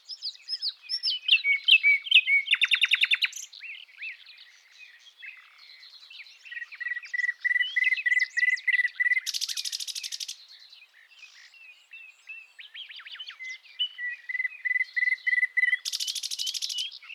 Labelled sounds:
Common Nightingale (Luscinia megarhynchos)
- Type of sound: song